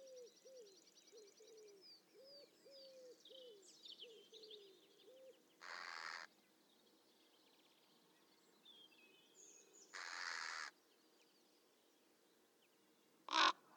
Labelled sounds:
Northern Raven (Corvus corax)
- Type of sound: call